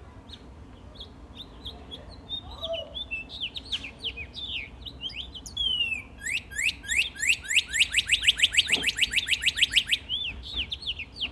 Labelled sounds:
Northern Cardinal (Cardinalis cardinalis)
- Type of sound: song